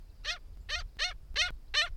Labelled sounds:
Black Skimmer (Rynchops niger)
- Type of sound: alarm call, flight call
- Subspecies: intercedens
- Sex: male
- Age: adult
- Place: Bancos del caraballo, Argentina
- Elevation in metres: 0
- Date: 2020-12-27 07:00